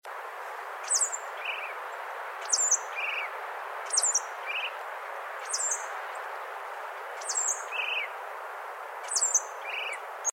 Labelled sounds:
Tufted Titmouse (Baeolophus bicolor)
- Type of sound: song
- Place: Lower Moreland (near Huntingdon Valley), Montgomery, Pennsylvania, United States
- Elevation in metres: 40
- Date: 2010-03-06 09:00